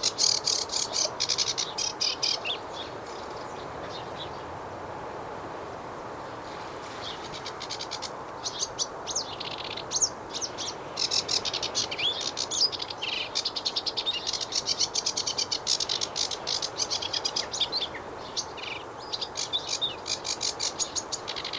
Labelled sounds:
Sedge Warbler (Acrocephalus schoenobaenus)
- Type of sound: song